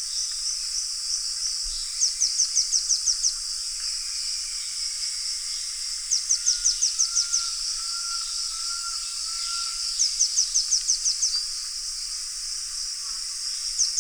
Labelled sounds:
Inambari Gnatcatcher (Polioptila attenboroughi)